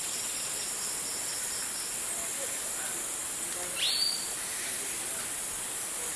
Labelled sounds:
Rufous-rumped Foliage-gleaner (Philydor erythrocercum)
- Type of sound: call
- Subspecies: subfulvum
- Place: Shiripuno Lodge & Shiripuno Research Center, Ecuador
- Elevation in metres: 230
- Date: 2013-10-04 08:30
- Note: Foraging with mixed flocks on the Mirador 1 Trail